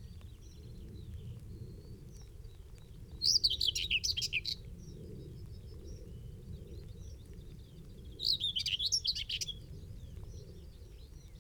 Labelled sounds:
Common Whitethroat (Curruca communis)
- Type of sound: song